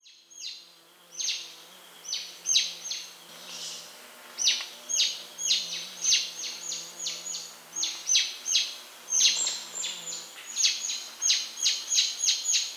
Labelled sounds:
Mountain Bulbul (Ixos mcclellandii)
- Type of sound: call
- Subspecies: tickelli
- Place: Doi Pha Hom Pok National Park (Doi Lang East), Thailand
- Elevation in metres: 1800
- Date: 2020-12-16 17:16